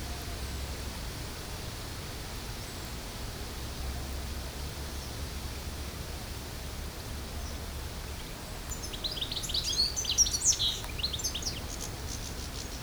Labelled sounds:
European Goldfinch (Carduelis carduelis)